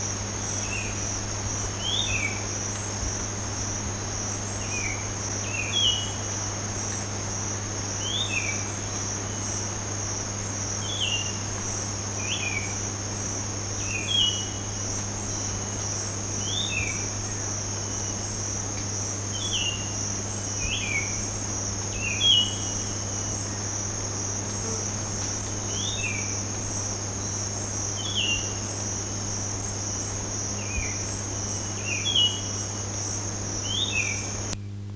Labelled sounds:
Buff-throated Saltator (Saltator maximus)
- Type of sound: song
- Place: Pantiacolla Lodge, Madre de Dios, Peru
- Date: 2001-10-09
- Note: series of songs. Habitat: Evergreen lowland forest, Seasonally flooded forest. Ref: PC13A395